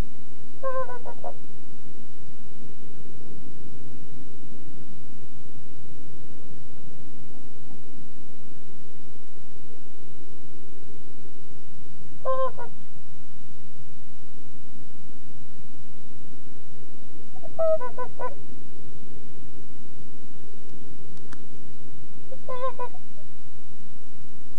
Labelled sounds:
Whooper Swan (Cygnus cygnus)
- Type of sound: call